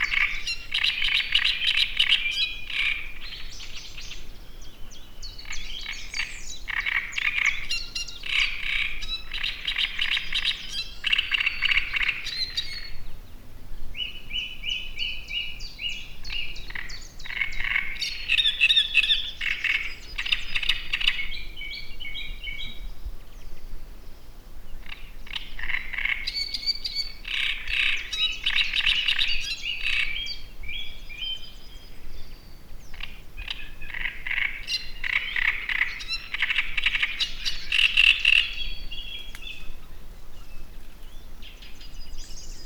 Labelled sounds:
Great Reed Warbler (Acrocephalus arundinaceus)
- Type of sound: song